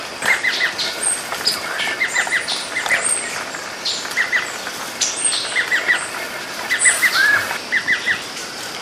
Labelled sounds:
Rufous-margined Antwren (Herpsilochmus rufimarginatus)
- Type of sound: call
- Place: Antonina, Parana Pousada Vila Flor Sede Orninthos, Brazil
- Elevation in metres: 120
- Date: 2019-04-18 8:32